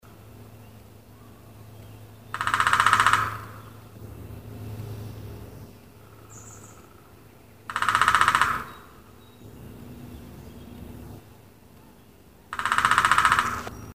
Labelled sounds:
Hairy Woodpecker (Leuconotopicus villosus)
- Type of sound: drumming
- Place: Bow, Skagit County, Washington, United States
- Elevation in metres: 30
- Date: 2016-04-18 09:00
- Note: recorded on Samish Island near the intersection of Marshall Road and Samish Point Road